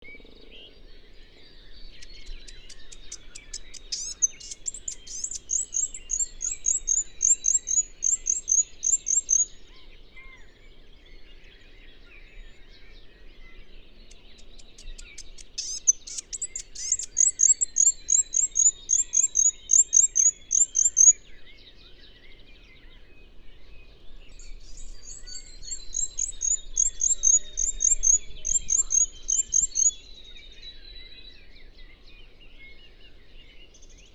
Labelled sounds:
New Zealand Fantail (Rhipidura fuliginosa)
- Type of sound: song
- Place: Ataahua, Christchurch City, Canterbury, New Zealand
- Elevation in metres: 0
- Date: 2013-10-17 06:30